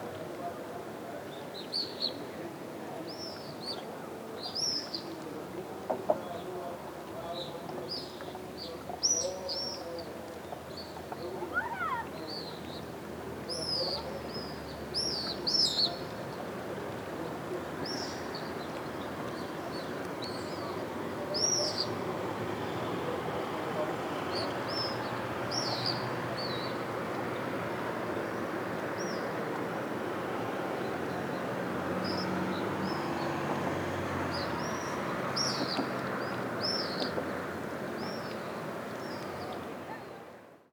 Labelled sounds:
Pallid Swift (Apus pallidus)
- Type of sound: flight call